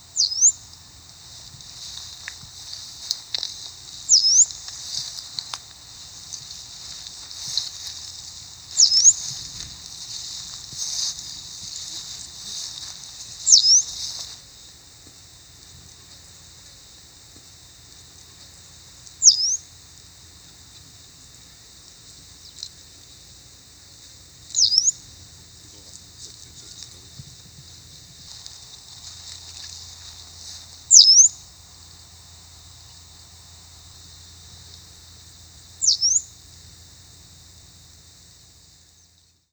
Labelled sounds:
Citrine Wagtail (Motacilla citreola)
- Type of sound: call